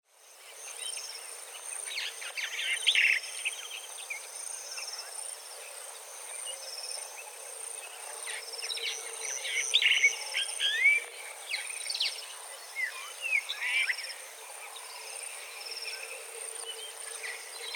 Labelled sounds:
Rüppell's Starling (Lamprotornis purpuroptera)
- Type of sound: call
- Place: Lake Mburo National Park, Kiruhura, Western Region, Uganda
- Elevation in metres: 1300
- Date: 2015-02-22 16:58
- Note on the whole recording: One individual calling from the top of a tree. Habitat: accacia savanna